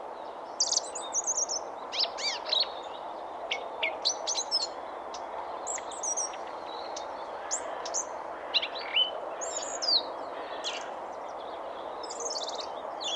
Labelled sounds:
Song Thrush (Turdus philomelos)